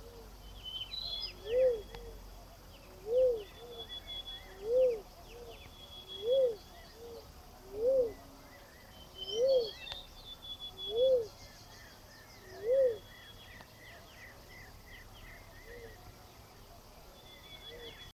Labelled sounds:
Barred Cuckoo-Dove (Macropygia unchall)
- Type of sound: call